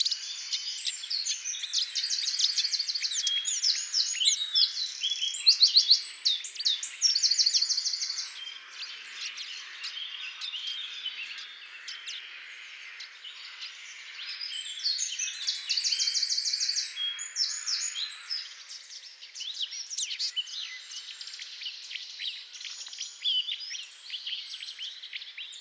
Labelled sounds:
Marsh Warbler (Acrocephalus palustris)